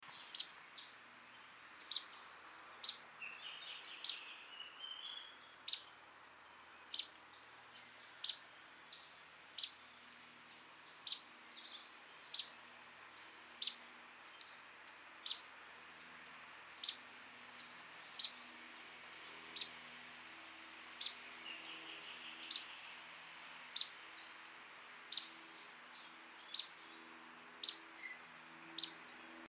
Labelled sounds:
Plain Xenops (Xenops minutus)
- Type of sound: call
- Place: Metrepolitano Park, Panama
- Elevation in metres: 40
- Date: 2016-12-27